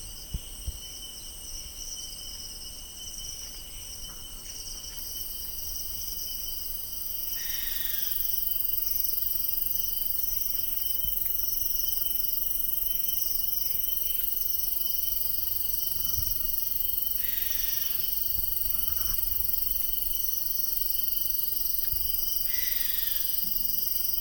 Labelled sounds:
Western Barn Owl (Tyto alba)
- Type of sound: call